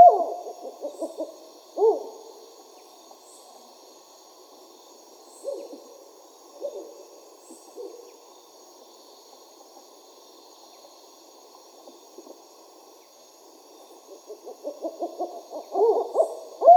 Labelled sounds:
Black-and-white Owl (Strix nigrolineata)
- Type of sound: song